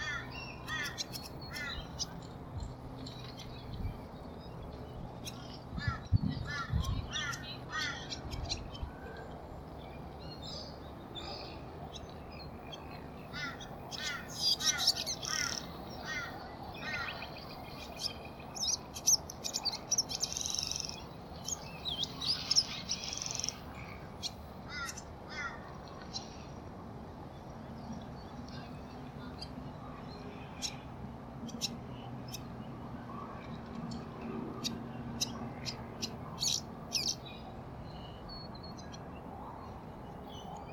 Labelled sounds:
Welcome Swallow (Hirundo neoxena)
- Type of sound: song
- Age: adult
- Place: Minnippi Wetlands, Brisbane, Australia
- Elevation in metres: 0
- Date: 2021-06-10 10:00
- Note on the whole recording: Bird perched just above my head. Noise reduction applied via Audacity to remove background traffic noise from nearby highway